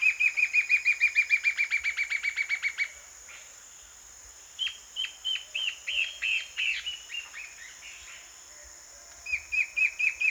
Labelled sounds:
Black-tailed Antbird (Myrmoborus melanurus)
- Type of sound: song